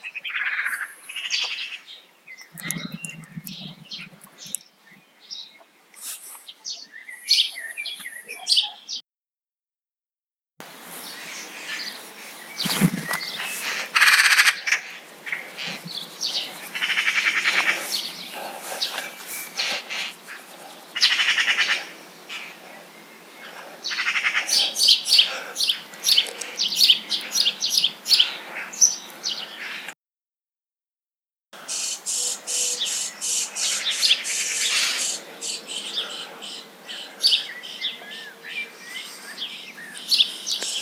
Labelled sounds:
Eurasian Magpie (Pica pica)
- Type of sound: call